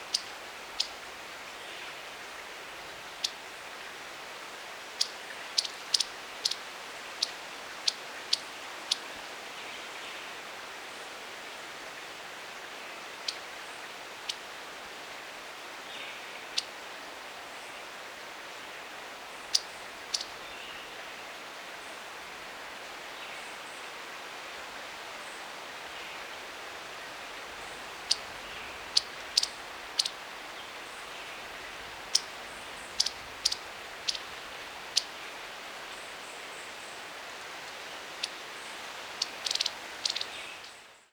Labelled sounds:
Mauritius Fody (Foudia rubra)
- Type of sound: call